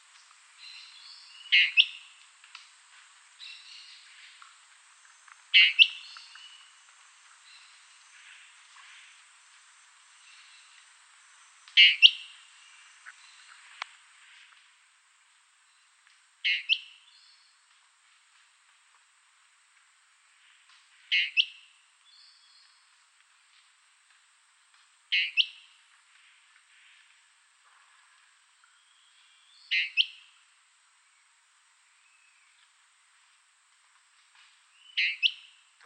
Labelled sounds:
Dwarf Tyrant-Manakin (Tyranneutes stolzmanni)
- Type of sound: song